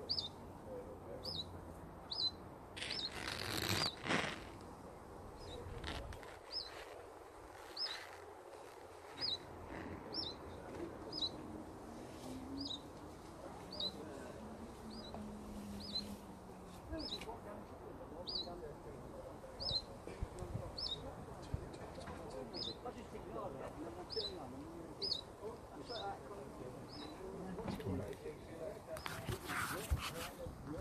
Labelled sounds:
Common Chiffchaff (Phylloscopus collybita)
- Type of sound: call